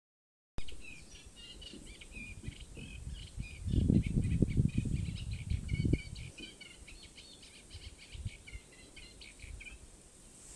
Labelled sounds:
Eurasian Reed Warbler (Acrocephalus scirpaceus)
- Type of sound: song
- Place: Horns kungsgård, Öland, Sweden
- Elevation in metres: 10
- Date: 2021-06-03 18:00